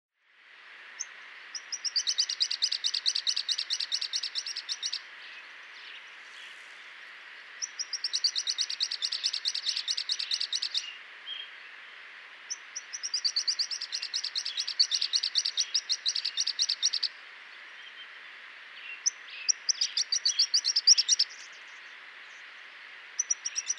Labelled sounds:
Plain-mantled Tit-Spinetail (Leptasthenura aegithaloides)
- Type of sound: song
- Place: El Yeso road (lower part), Región Metropolitana, Chile
- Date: 2018-11-30 06:00